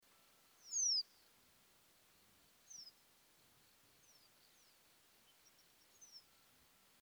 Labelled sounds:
Chinese Penduline Tit (Remiz consobrinus)
- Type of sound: call, flight call
- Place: Hengsha Island, Shanghai, Chongming, China
- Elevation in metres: 0
- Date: 2023-10-24 9:52